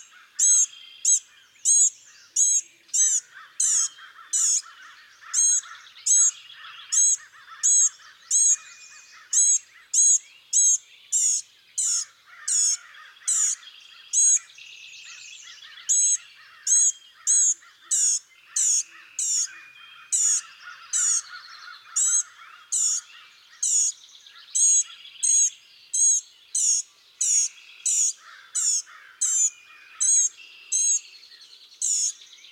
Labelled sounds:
Blue-grey Gnatcatcher (Polioptila caerulea)
- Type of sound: call